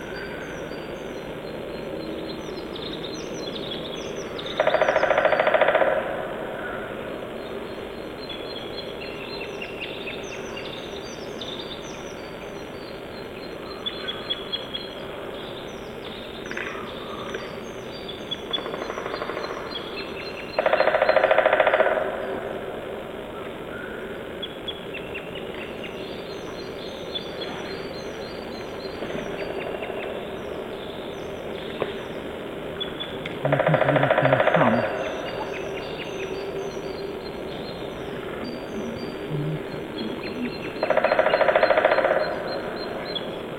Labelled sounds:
Eurasian Three-toed Woodpecker (Picoides tridactylus)
- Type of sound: drumming